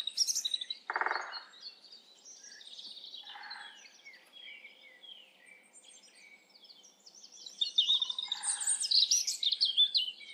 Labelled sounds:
European Robin (Erithacus rubecula)
- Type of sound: song